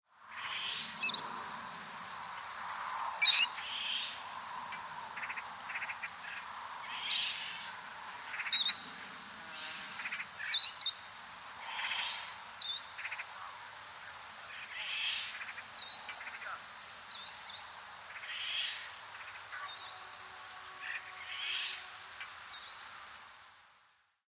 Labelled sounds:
Green Sandpiper (Tringa ochropus)
- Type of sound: call, flight call
- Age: juvenile
- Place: Gmina Baranów (near Baranów), powiat grodziski, Mazowieckie, Poland
- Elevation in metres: 90
- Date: 2021-07-25 12:00